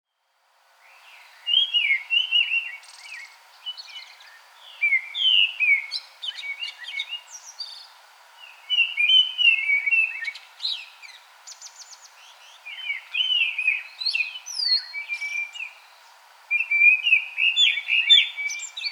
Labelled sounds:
Grey-winged Blackbird (Turdus boulboul)
- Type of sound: dawn song
- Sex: male
- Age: adult
- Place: Heilongtan Park, Lijiang, Yunnan, China
- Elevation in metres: 2400
- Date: 2021-07-09 06:00